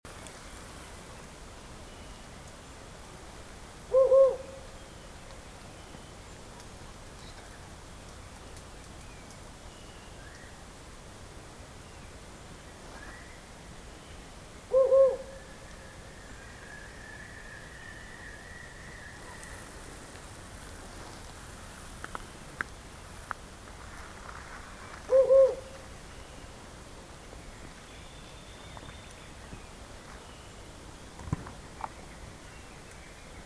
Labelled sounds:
Himalayan Owl (Strix nivicolum)
- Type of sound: song
- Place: Xianfeng temple, Emei Shan, Sichuan, China
- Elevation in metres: 1800
- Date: 2014-07-22 05:45